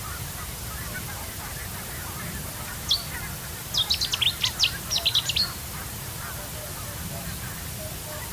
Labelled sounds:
Cetti's Warbler (Cettia cetti)
- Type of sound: song
- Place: Caerlaverock NNR, Scotland, United Kingdom
- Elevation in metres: 5
- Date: 2022-11-14 10:30
- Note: Only the 10th record of Cetti's Warbler for Scotland. Found by Shannon Clifford on 12th November 2022